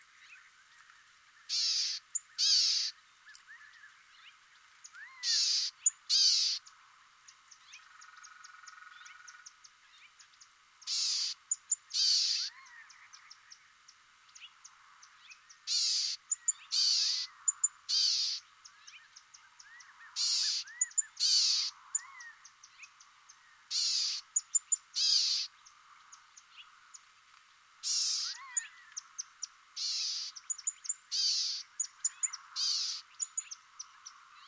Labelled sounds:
Black-tailed Gnatcatcher (Polioptila melanura)
- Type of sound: song